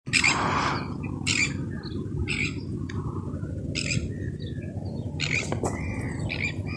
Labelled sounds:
Sandwich Tern (Thalasseus sandvicensis)
- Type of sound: flight call
- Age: adult
- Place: Sânpaul, Comuna Mărtiniș, Județul Harghita, Romania
- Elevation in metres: 486
- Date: 2021-07-13 15:00
- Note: The recording wasn't modified significantly, only normalized. The adult bird flew around and hunted from the lakes, in the meantime vocalized. Later rested with 3 other Sandwich Terns and with ~80 black-headed gulls. It was in a good condition